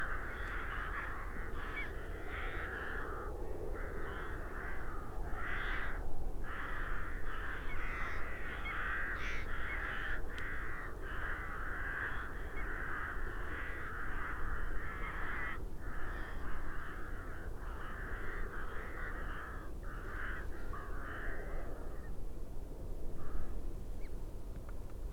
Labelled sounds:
Rook (Corvus frugilegus)
- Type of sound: call, flight call
- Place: Ryedale District (near West Heslerton), North Yorkshire, England, United Kingdom
- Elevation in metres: 170
- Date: 2018-02-14 07:28